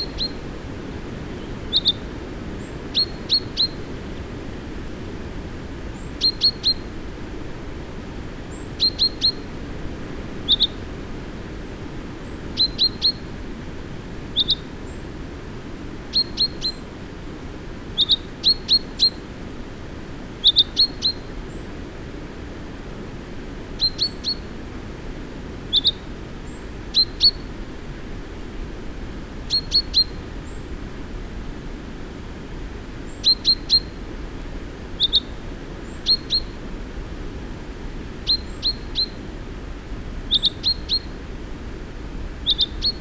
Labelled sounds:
Common Chaffinch (Fringilla coelebs)
- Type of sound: song